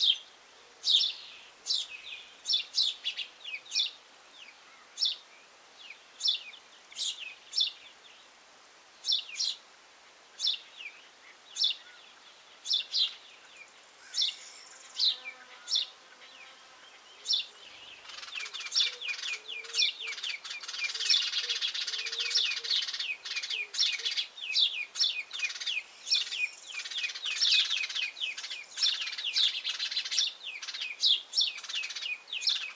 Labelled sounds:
House Sparrow (Passer domesticus)
- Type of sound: call